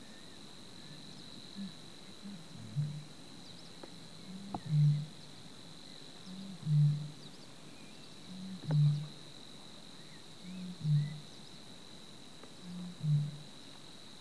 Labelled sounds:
Eurasian Bittern (Botaurus stellaris)
- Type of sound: song
- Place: Uckermark (near Schöneberg), Brandenburg, Germany
- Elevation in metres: 40
- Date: 2022-04-17 21:30